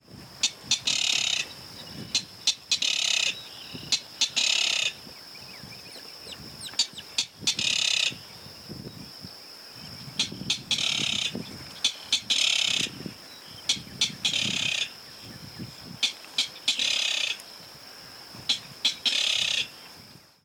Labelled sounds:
Clapper Rail (Rallus crepitans)
- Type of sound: call
- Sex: female
- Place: St. Marks National Wildlife Refuge, Florida, Wakulla County, Florida, United States
- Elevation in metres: 0
- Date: 2017-04-13 08:30
- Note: Clicks at start and end of recording removed, approx 2.0 sec of "dead time" removed in mid recording. Bird was calling from Juncus rushes of the salt marsh 10 yards ESE of the dike adjacent to Tower Pond. The bird was not seen on the day of this recording, but was seen and photographed while giving the same call from the precisely same location on subsequent visits. The "kek, kek, brrr" call is known and described as a distinctive call of the female Clapper Rail